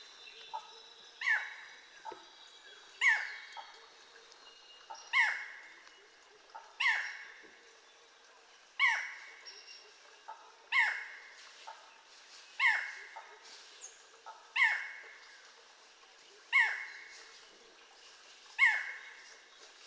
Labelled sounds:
Barred Forest Falcon (Micrastur ruficollis)
- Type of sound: song